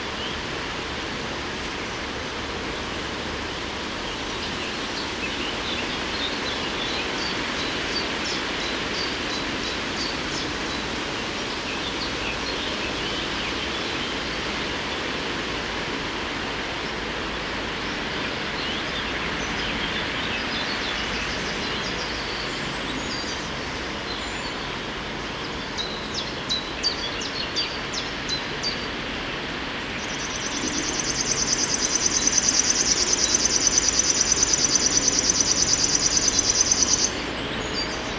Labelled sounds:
River Warbler (Locustella fluviatilis)
- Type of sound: song